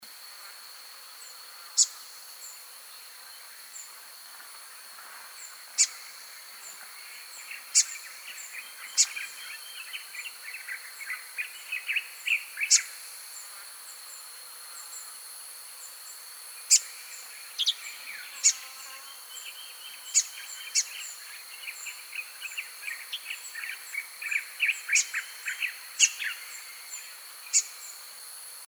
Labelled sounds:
Regal Sunbird (Cinnyris regius)
- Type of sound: call
- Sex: male
- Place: Ruhija, Bwindi Impenetrable Forest, Kisoro, Western Region, Uganda
- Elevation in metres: 2400
- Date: 2015-02-25 13:32
- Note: Habitat: primary montane forest, bamboo forest